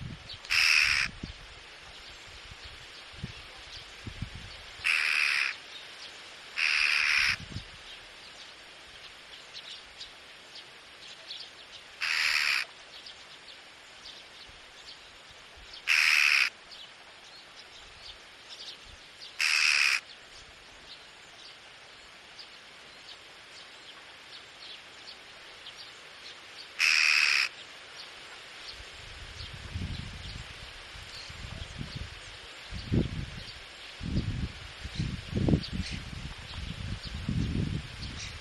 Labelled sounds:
Western Jackdaw (Coloeus monedula)
- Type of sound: call